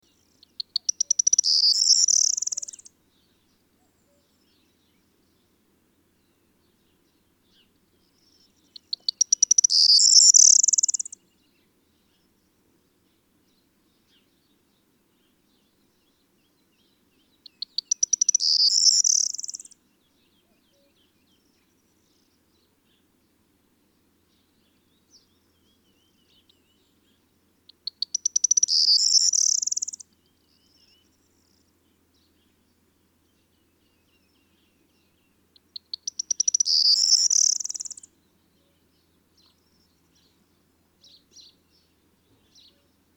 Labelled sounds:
Corn Bunting (Emberiza calandra)
- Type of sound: song
- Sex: male
- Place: PN de Monfrague, Extremadura, Spain
- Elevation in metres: 280
- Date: 2013-04-05 10:44